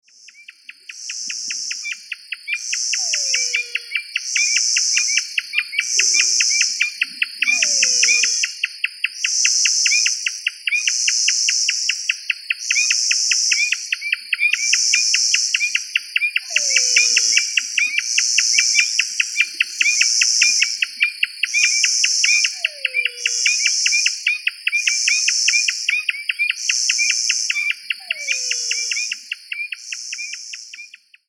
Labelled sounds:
Marsh Tapaculo (Scytalopus iraiensis)
- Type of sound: song
- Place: Campo Belo do Sul - Santa Catarina State, Brazil
- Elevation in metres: 1017
- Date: 2011-02-10 20:28